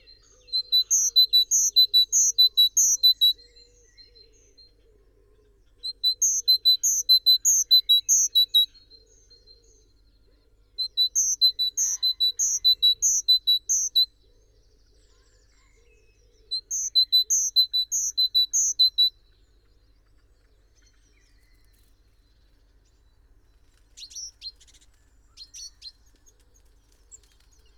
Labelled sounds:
Great Tit (Parus major)